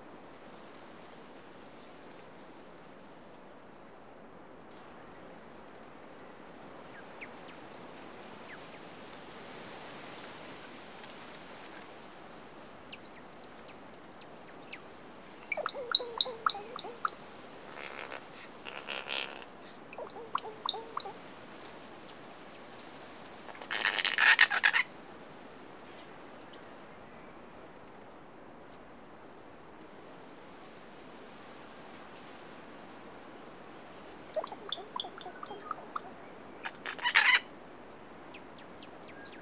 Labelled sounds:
New Zealand Kaka (Nestor meridionalis)
- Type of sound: call